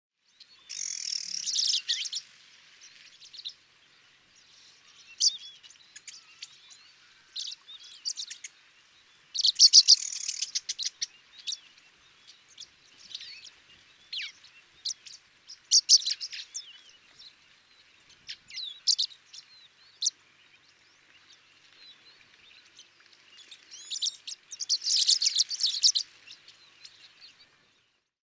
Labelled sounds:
Chestnut Sparrow (Passer eminibey)
- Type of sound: call
- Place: Eluanata dam, Monduli, Tanzania
- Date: 2019-10-29 17:30
- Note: Calls of a group